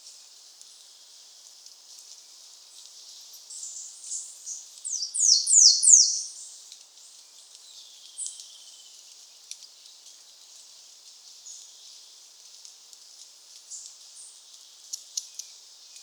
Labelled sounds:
Golden-crowned Warbler (Basileuterus culicivorus)
- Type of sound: song